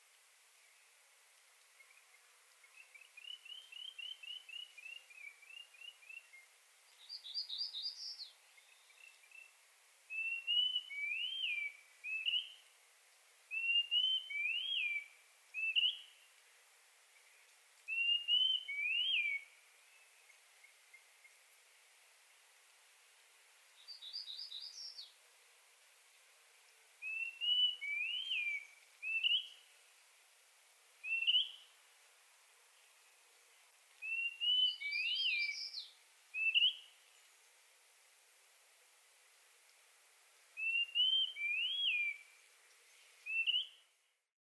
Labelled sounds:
Greater Pewee (Contopus pertinax)